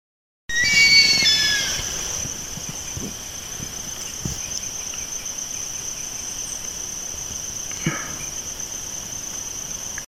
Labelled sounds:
Solitary Eagle (Buteogallus solitarius)
- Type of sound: call
- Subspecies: solitarius
- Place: Napo: Wildsumaco near entrance to Piha Trail, Ecuador
- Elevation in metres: 1400
- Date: 2022-09-15 15:00
- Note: Taken off video showing an unmistakable Solitary Eagle